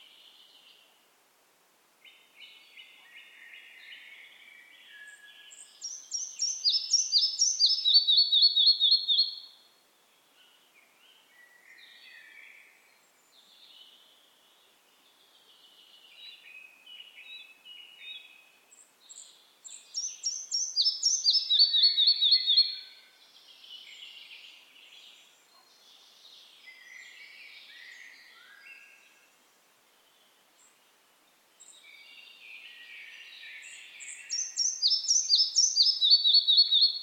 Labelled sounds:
Red-breasted Flycatcher (Ficedula parva)
- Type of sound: song